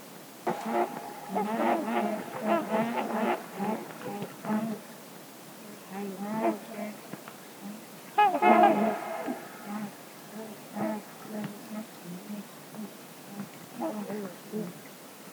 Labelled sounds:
Trumpeter Swan (Cygnus buccinator)
- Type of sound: call
- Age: adult
- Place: Conners Lake, Okanogan County, Washington, United States
- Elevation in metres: 460
- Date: 2021-03-30 21:08
- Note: Small flock of birds, 24 or so, settling in for the night